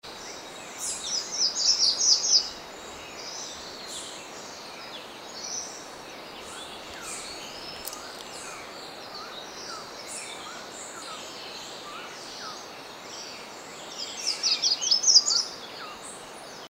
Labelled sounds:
Slate-throated Whitestart (Myioborus miniatus)
- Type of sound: song
- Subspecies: comptus
- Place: El Pelicano Lodge, Perez Zeledon, Costa Rica
- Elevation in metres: 1200
- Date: 2012-07-07